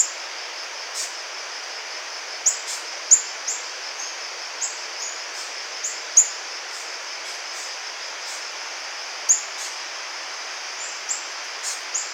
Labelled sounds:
Blue-cheeked Flowerpecker (Dicaeum maugei)
- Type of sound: call